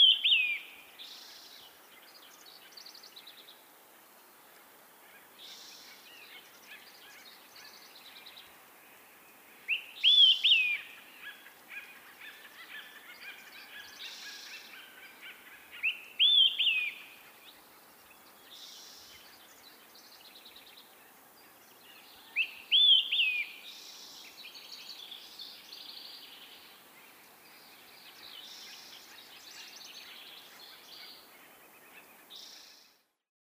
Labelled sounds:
Olive-sided Flycatcher (Contopus cooperi)
- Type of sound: song